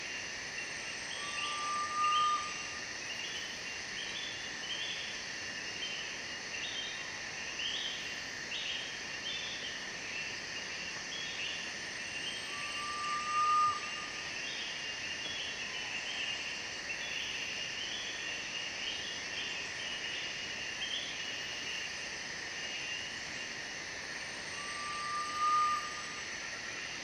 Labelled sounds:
Garnet Pitta (Erythropitta granatina)
- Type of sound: song
- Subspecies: coccinea
- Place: Besitang, Langkat, North Sumatra, Indonesia
- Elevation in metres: 50
- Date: 2014-08-05 13:49
- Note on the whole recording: This bird was photographed just before this sound rec. (in the forest understorey):